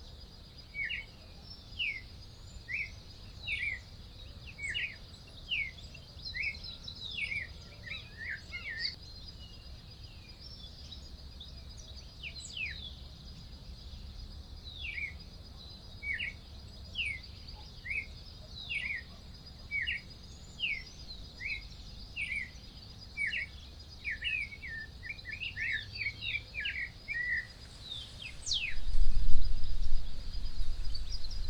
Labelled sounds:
Rufous-bellied Thrush (Turdus rufiventris)